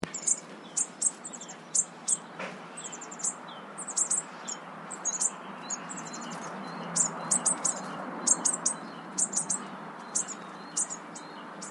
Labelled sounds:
American Bushtit (Psaltriparus minimus)
- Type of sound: call
- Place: Huntington Library and Botanical Gardens, Los Angeles Cty., California, United States
- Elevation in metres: 200
- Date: 2012-06-29 11:00